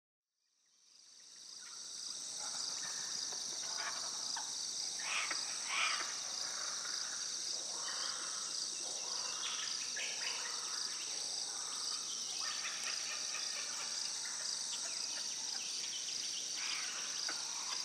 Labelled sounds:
Laughing Kookaburra (Dacelo novaeguineae)
- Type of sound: call, song
- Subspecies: novaeguineae
- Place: Koombooloomba, Tablelands Regional, Queensland, Australia
- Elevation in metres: 700
- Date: 2020-01-19 07:30